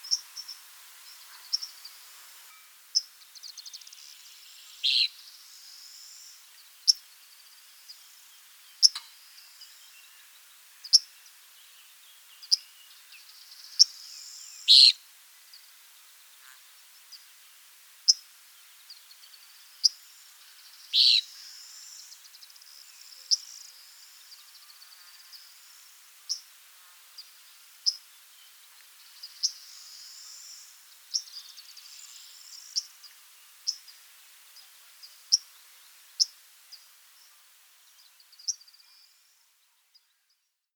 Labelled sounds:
Corn Bunting (Emberiza calandra)
- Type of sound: call